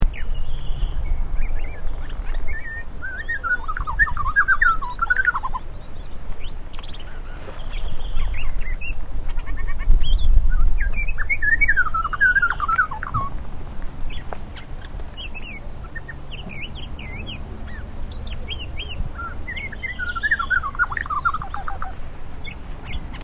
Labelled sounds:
Rockrunner (Achaetops pycnopygius)
- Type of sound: song
- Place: Avis Dam, Windhoek, Namibia
- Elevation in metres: 1720
- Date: 2009-11-10 17:50